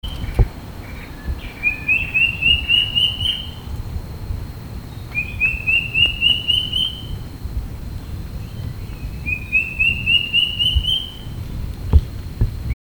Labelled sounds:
Square-tailed Drongo-Cuckoo (Surniculus lugubris)
- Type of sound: song
- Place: Crocker NP Headquarters, nr. Keningau, Sabah, Malaysia
- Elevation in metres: 1100
- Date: 2017-02-19 08:00
- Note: Gear use, Zoom H5 and Zoom SSH-6 Stereo Shotgun